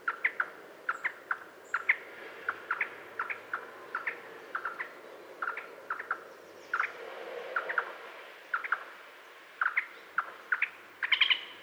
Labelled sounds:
Mountain Trogon (Trogon mexicanus)